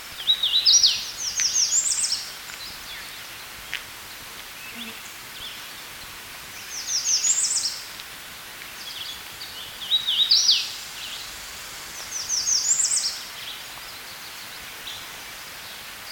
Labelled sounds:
Hooded Warbler (Setophaga citrina)
- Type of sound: song
- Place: Delaware Water Gap area, Warren Co., NJ, United States
- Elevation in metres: 120
- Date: 2020-05-25 09:00